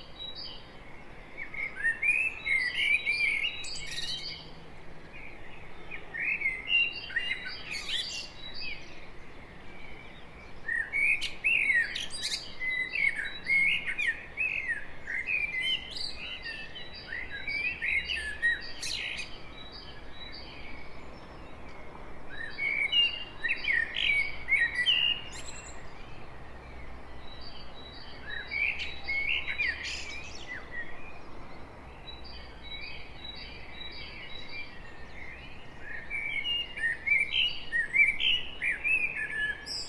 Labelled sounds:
Common Blackbird (Turdus merula)
- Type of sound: song